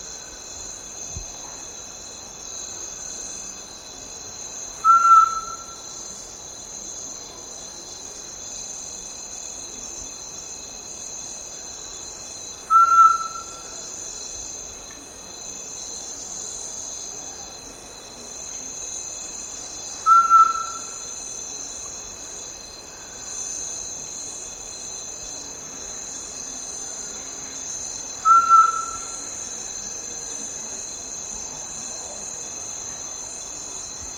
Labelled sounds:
Sulawesi Scops Owl (Otus manadensis)